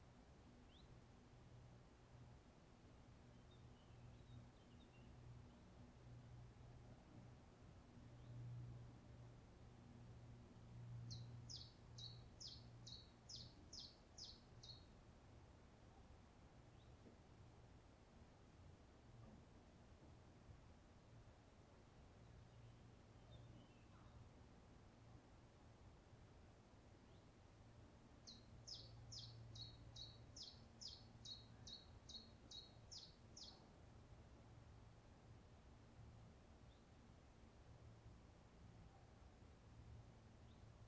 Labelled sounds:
Common Chiffchaff (Phylloscopus collybita)